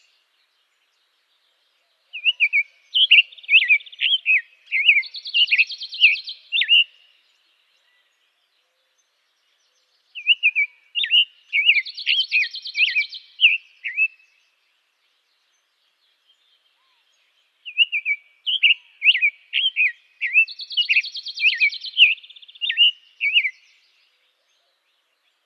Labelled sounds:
Summer Tanager (Piranga rubra)
- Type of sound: song